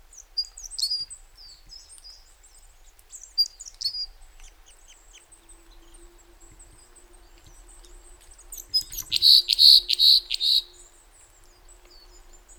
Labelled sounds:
Red Crossbill (Loxia curvirostra)
- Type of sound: song